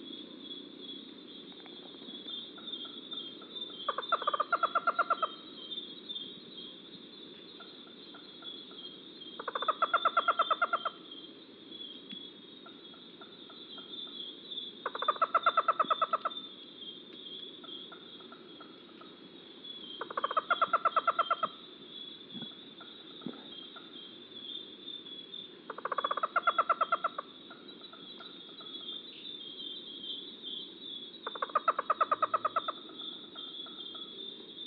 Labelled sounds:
Flores Scops Owl (Otus alfredi)
- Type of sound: call